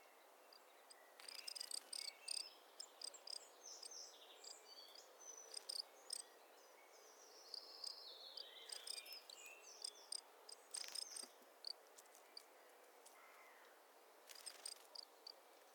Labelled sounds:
Great Tit (Parus major)
- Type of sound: call
- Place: Brucebo, Gotland, Sweden
- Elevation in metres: 0
- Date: 2015-05-25 05:21